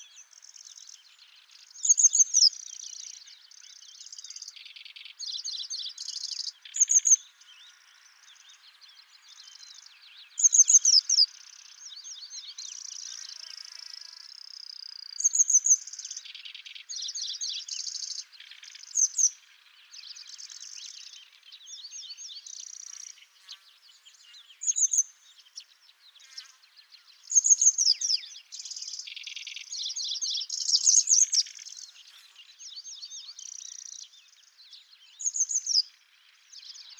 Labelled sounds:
Eastern Yellow Wagtail (Motacilla tschutschensis)
- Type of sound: flight call